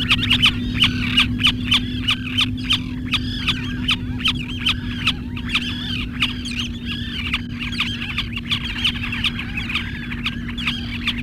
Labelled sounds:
Semipalmated Plover (Charadrius semipalmatus)
- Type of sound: call